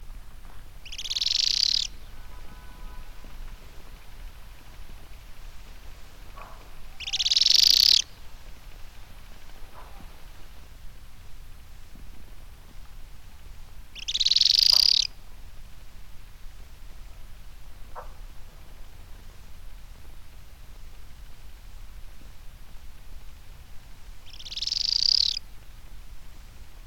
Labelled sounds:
Streak-backed Canastero (Asthenes wyatti)
- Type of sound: song
- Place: Pico El Aguila area, Merida 4000 -, Venezuela
- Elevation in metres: 4200
- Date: 1997-04-20 09:00